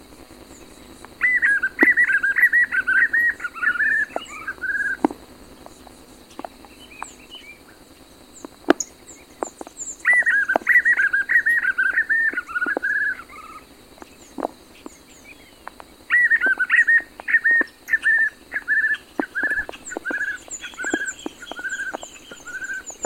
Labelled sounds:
White-eared Puffbird (Nystalus chacuru)
- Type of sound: song
- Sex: female, male
- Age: adult
- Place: Cachoeiro de Itapemirim, Espírito Santo, Brazil
- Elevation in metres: 90
- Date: 2019-06-21 10:00